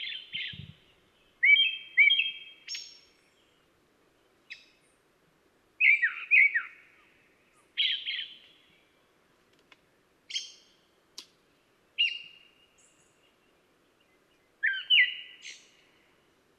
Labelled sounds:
Black Thrush (Turdus infuscatus)
- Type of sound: song